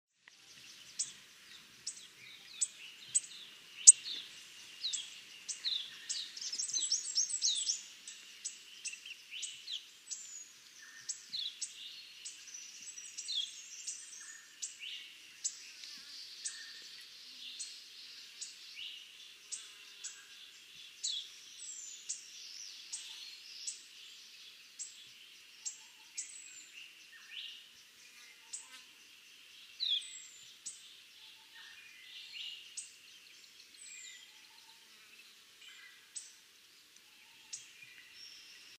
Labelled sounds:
Southern Double-collared Sunbird (Cinnyris chalybeus)
- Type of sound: call, song
- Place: Xumeni Forest, Kwazulu-Natal, South Africa
- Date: 2014-10-30 09:00